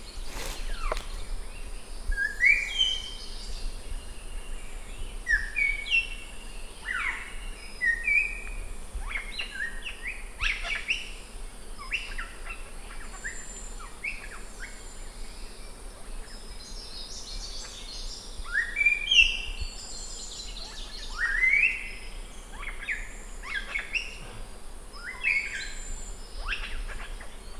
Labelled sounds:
Lesser Vasa Parrot (Coracopsis nigra)